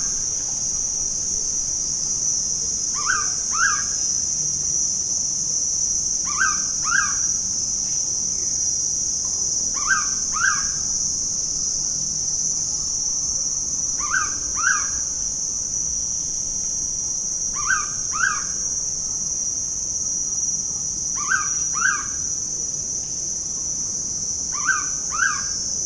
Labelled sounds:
Mangrove Pitta (Pitta megarhyncha)
- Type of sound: song